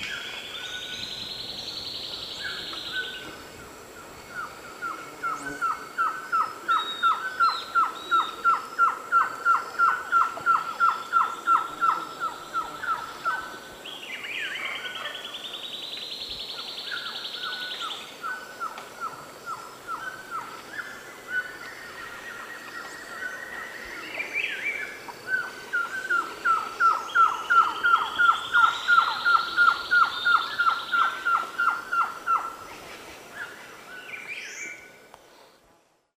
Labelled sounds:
Green-backed Trogon (Trogon viridis)
- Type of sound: song